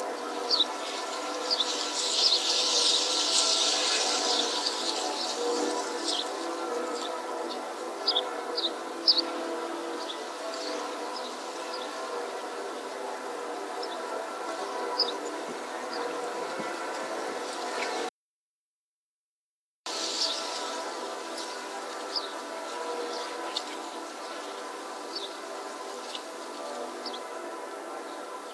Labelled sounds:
House Sparrow (Passer domesticus)